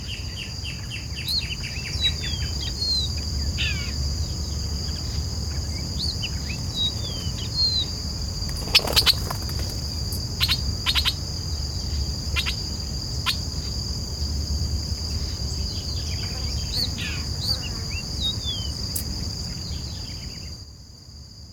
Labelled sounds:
Variable Oriole (Icterus pyrrhopterus)
- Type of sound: call, song
- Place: Victoria, Entre Ríos, Argentina
- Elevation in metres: 10
- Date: 2021-04-15 10:30
- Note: Dos individuos. Uno vocalizando arriba de Salix humboldtiana y el otro a baja altura haciendo un reclamo por mi presencia a poca distancia